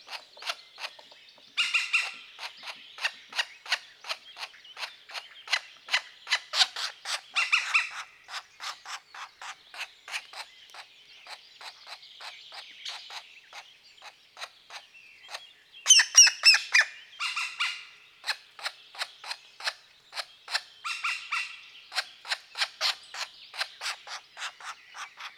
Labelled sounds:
European Green Woodpecker (Picus viridis)